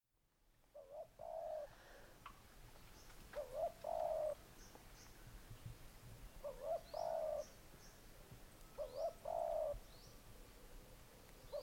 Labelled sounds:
Spotted Dove (Spilopelia chinensis)
- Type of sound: song
- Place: Tmat Boey, Preah Vihear Province, Cambodia
- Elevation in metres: 70
- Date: 2019-12-19 07:30